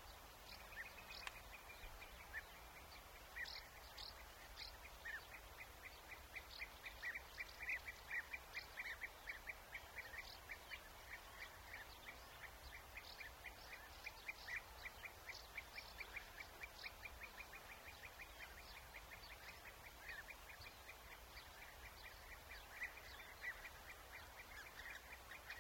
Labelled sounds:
European Bee-eater (Merops apiaster)